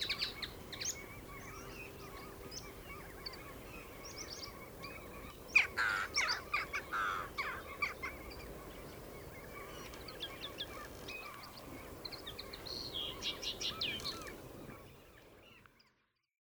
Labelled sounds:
Common Linnet (Linaria cannabina)
- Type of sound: song